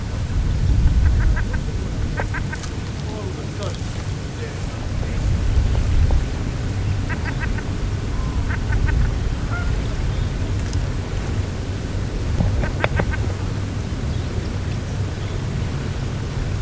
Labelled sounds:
American Black Duck (Anas rubripes)
- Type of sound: call
- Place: South Amboy, Middlesex County, New Jersey, United States
- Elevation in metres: 0
- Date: 2020-01-24 10:00